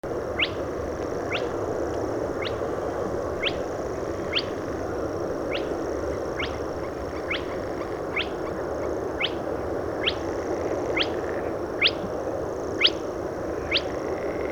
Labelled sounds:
Spotted Crake (Porzana porzana)
- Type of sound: song
- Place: Onlanden, Matslootpolder bij Roderwolderdijk, Netherlands
- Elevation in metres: 0
- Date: 2012-06-23 23:00